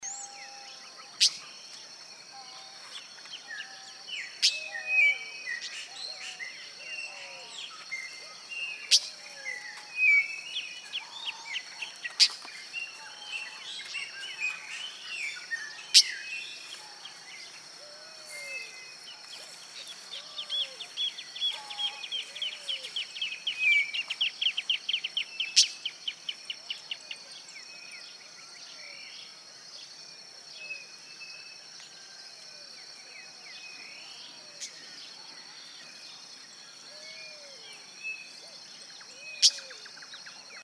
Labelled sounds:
White-banded Mockingbird (Mimus triurus)
- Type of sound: call
- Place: Lomas de Arena, Santa Cruz, Bolivia
- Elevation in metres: 420
- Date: 2013-09-09 08:00
- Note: Natural calls from a bird perched about 4m up in a bare tree in open campo habitat